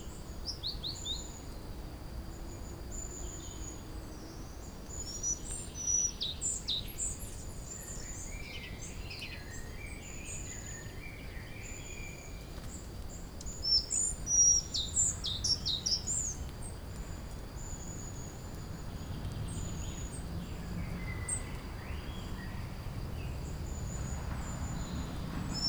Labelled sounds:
Collared Flycatcher (Ficedula albicollis)